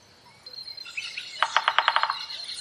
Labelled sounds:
Crimson-crested Woodpecker (Campephilus melanoleucos)
- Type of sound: drumming
- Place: Reserva do Setor Sítio de Recreio Caraíbas-Goiânia, Goiás, Brazil
- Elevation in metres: 750
- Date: 2022-02-25 6:36